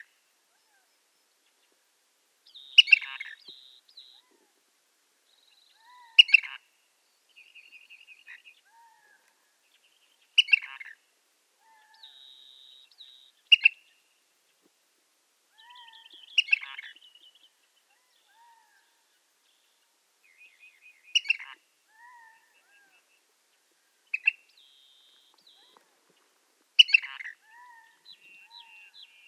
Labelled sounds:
Ash-throated Flycatcher (Myiarchus cinerascens)